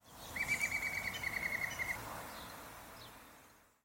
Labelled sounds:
Iberian Green Woodpecker (Picus sharpei)
- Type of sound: song
- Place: Colina do Sagrado Coração de Jesus, São Vicente, Braga, Portugal
- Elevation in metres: 240
- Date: 2022-02-23 11:48